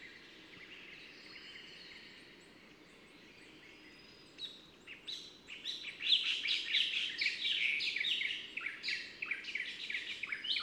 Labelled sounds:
Bronzed Drongo (Dicrurus aeneus)
- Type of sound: song